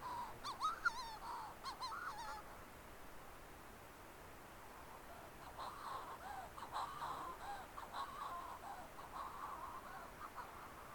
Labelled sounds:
Manx Shearwater (Puffinus puffinus)
- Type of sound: song